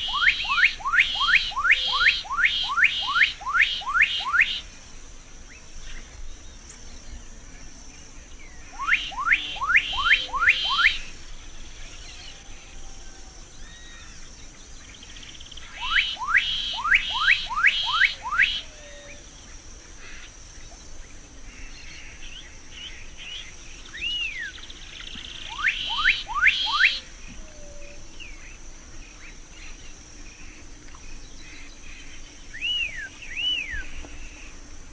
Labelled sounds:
Black-capped Donacobius (Donacobius atricapilla)